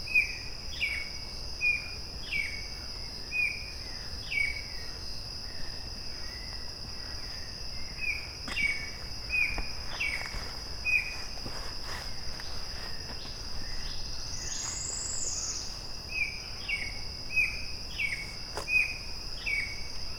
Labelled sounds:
Red-crowned Ant Tanager (Habia rubica)
- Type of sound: song